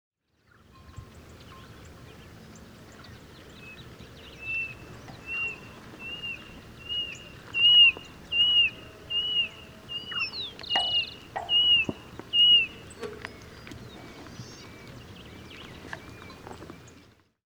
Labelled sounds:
Brushland Tinamou (Nothoprocta cinerascens)
- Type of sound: song
- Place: San Jose de las Salinas, Córdoba, Argentina
- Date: 2013-10-11 09:00